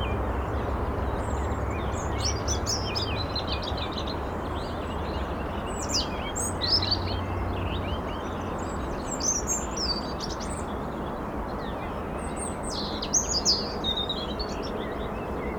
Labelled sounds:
European Robin (Erithacus rubecula)
- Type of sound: song